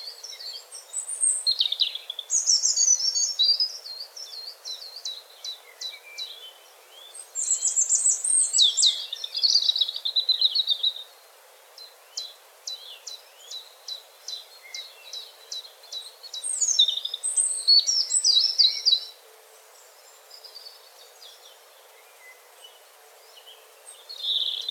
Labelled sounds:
European Robin (Erithacus rubecula)